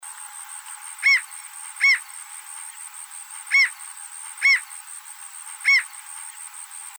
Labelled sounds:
Large-billed Tern (Phaetusa simplex)
- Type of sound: flight call
- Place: Finca San Jorge, Morelia/Caquetá, Colombia
- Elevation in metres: 240
- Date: 2020-09-18 14:00